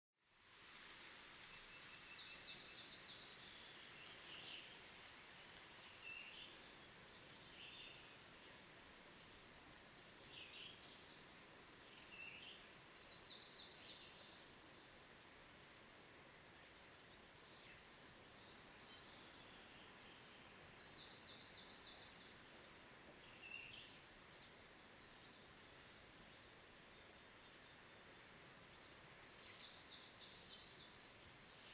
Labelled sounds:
Golden-cheeked Warbler (Setophaga chrysoparia)
- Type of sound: song
- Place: Lost Maples State Natural Area, Texas, United States
- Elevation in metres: 700
- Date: 2015-05-07 09:24
- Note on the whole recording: high on steep hillside